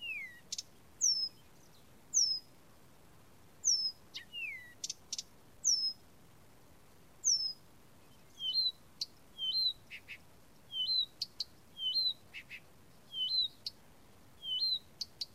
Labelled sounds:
Blyth's Reed Warbler (Acrocephalus dumetorum)
- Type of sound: song